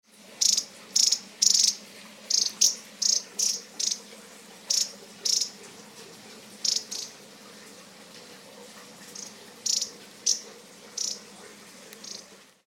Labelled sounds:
Long-billed Crombec (Sylvietta rufescens)
- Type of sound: alarm call
- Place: Mjejane Private Game Reserve, Hectorspruit, Mpumalanga, South Africa
- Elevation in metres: 220
- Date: 2016-06-17 15:00
- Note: Rather frantic calls from a pair of crombecs around the house (small fountain audible in the background). Not sure what their concern was